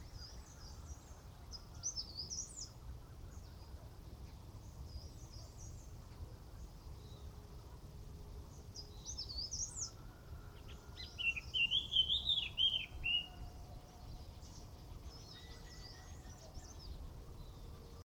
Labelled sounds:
Spiny Babbler (Turdoides nipalensis)
- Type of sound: song